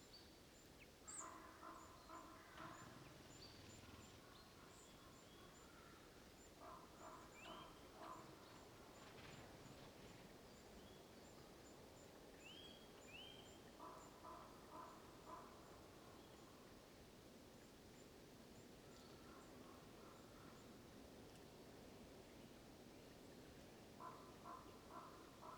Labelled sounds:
Northern Raven (Corvus corax)
- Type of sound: flight call